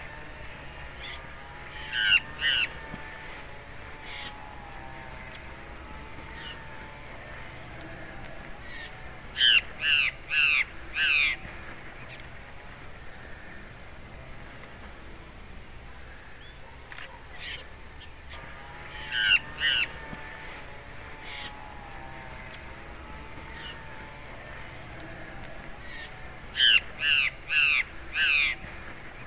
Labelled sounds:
Curl-crested Jay (Cyanocorax cristatellus)
- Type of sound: call
- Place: Juiz de Fora, Minas Gerais, Brazil
- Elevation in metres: 900
- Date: 2018-03-24 07:30